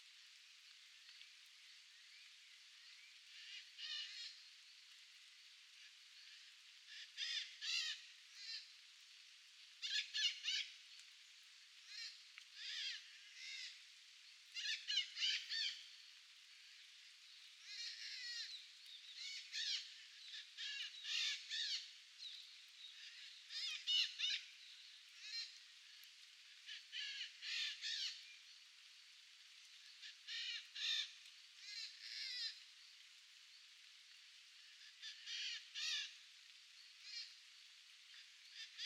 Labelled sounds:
Red-shouldered Macaw (Diopsittaca nobilis)